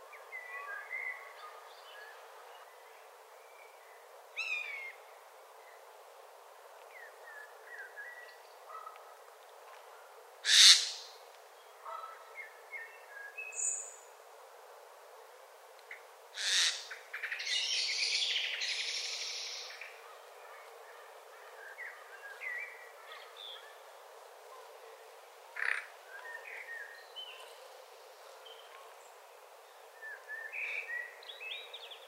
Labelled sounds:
Eurasian Jay (Garrulus glandarius)